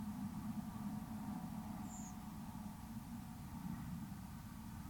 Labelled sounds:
Redwing (Turdus iliacus)
- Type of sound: nocturnal flight call
- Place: Great Britain (near Kintore), Aberdeenshire, Scotland, United Kingdom
- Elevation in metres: 60
- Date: 2020-09-27 05:06